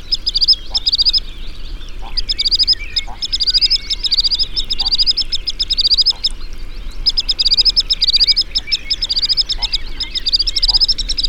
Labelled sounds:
Common Sandpiper (Actitis hypoleucos)